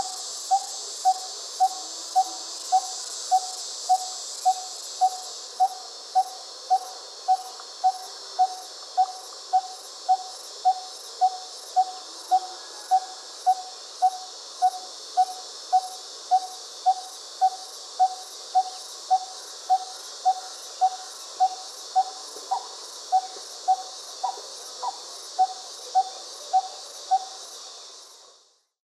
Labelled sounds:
Coppersmith Barbet (Psilopogon haemacephalus)